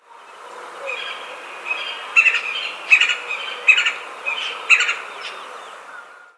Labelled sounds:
Velasquez's Woodpecker (Melanerpes santacruzi)
- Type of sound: song
- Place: Xalapa Enríquez, Xalapa, Veracruz, Mexico
- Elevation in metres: 1400
- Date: 2016-09-05 09:30
- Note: Periurban area near to parque El Haya. HAYA052807Melanerpes_response